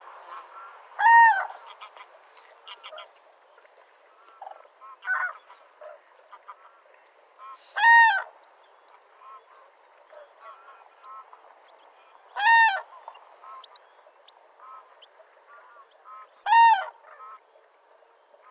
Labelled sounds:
Common Crane (Grus grus)
- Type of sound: call
- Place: S. Carlo, Principina, Grosseto, Italy
- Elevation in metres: 0
- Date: 2013-11-01 15:30